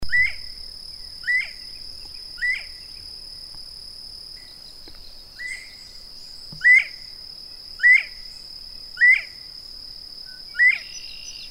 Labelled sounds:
Northern Bobwhite (Colinus virginianus)
- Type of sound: call
- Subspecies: virginianus
- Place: Kyker Bottoms Wildlife Refuge, Maryville, Tennessee, United States
- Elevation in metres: 200
- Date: 2009-06-12